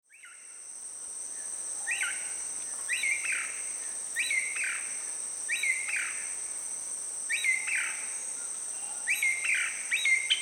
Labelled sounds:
Black Nunbird (Monasa atra)
- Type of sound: song
- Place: French Guiana Régina, grande Montagne tortue Bélizon, French Guiana
- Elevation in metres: 200
- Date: 2010-09-21